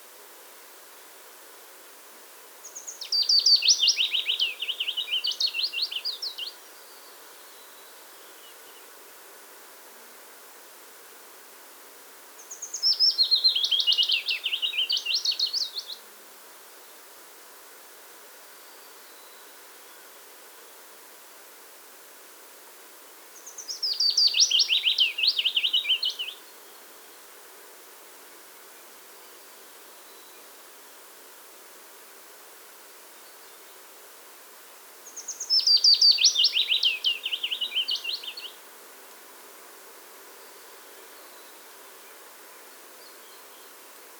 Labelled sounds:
Willow Warbler (Phylloscopus trochilus)
- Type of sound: song
- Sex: male
- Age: adult
- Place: Straumsbukta SNI, Norway
- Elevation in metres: 10
- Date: 2020-06-13 03:30
- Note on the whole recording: SD MixPre3 II and Telinga MK2 Stereo mic in parabola, 32 bit floatfile wav to mp3